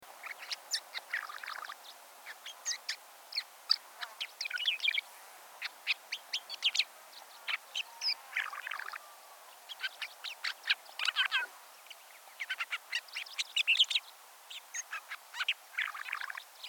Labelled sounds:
Banded Martin (Neophedina cincta)
- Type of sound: song
- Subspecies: cincta
- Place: Wakkerstroom "Lark Loop", Pixley Ka Seme Local Municipality, Eastvaal District Council, Mpumalanga, South Africa
- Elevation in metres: 1900
- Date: 2019-11-04 13:07